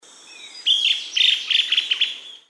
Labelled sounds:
Narrow-billed Woodcreeper (Lepidocolaptes angustirostris)
- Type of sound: song
- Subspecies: angustirostris
- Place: Aquidauana, MS. Road to Barra Mansa, Brazil
- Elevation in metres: 174
- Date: 2000-01-12 07:50
- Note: Road to Barra Mansa. Dry forest. Some time after playback